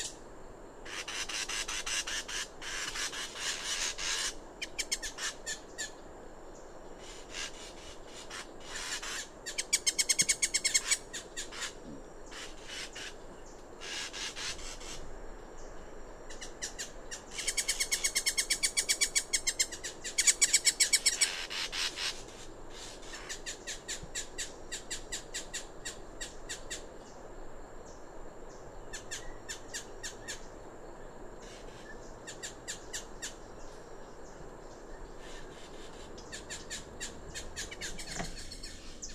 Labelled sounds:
Red-throated Ant Tanager (Habia fuscicauda)
- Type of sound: alarm call